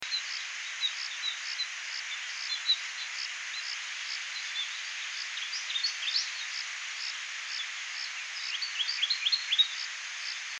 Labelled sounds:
Red-backed Mannikin (Spermestes nigriceps)
- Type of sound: call
- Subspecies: nigriceps
- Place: Arusha National Park, Small Momela Lake, Arumeru, Arusha Region, Tanzania
- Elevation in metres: 1400
- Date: 2017-11-10 10:20